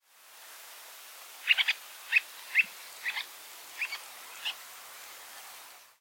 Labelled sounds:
Sharp-tailed Sandpiper (Calidris acuminata)
- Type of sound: flight call
- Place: St. Paul Island, Alaska, United States
- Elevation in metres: 4
- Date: 2012-08-27 12:08